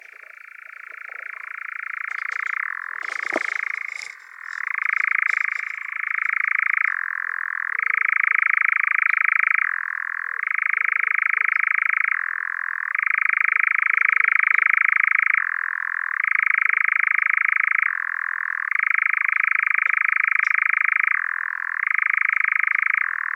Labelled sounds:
European Nightjar (Caprimulgus europaeus)
- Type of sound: song
- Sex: male
- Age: adult
- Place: Paimpont, la Roncière, France
- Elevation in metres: 180
- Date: 2023-06-18 05:19
- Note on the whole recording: Inside a piece of forest, will be soon shaved to crop corn